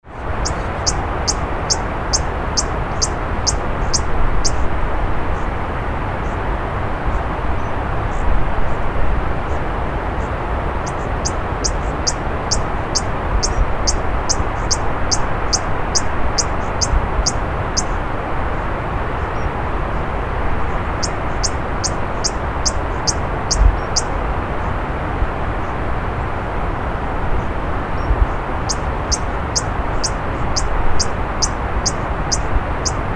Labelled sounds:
Sparkling Violetear (Colibri coruscans)
- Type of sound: song
- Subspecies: coruscans
- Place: Layamani area, Japumayo Valley, Cusco, Peru
- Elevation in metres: 3300
- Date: 2009-06-16 8:00